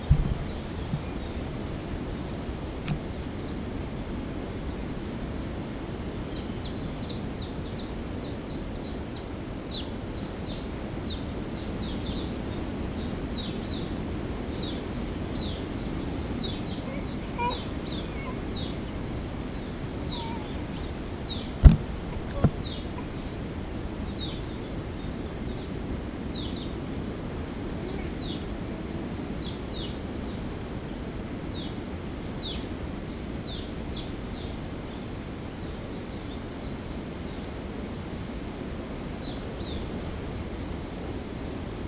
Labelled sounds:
Grey Fantail (Rhipidura albiscapa)
- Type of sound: song
- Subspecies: brenchleyi
- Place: Ilvualam plantation, Vanuatu
- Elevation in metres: 22
- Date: 2020-12-12 14:48